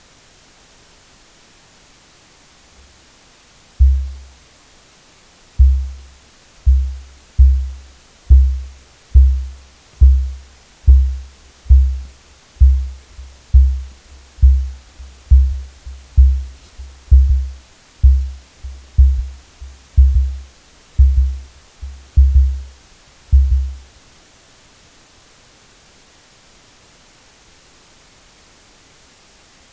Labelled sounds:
Emu (Dromaius novaehollandiae)
- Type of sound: drumming
- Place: Thomson's Creek Site, Sturt National Park (near Tibooburra), New South Wales, Australia
- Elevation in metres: 130
- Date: 2012-06-29 06:30
- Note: Heard whilst 'tagging' acoustic recordings, similar repetition to Tawny Frogmouth but far more 'drum-like'. Possibly a Buttonquail or Plains-Wanderer?